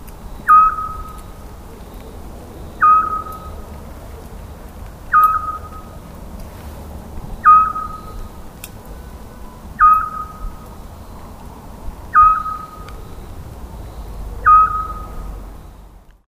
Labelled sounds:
Eurasian Scops Owl (Otus scops)
- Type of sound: song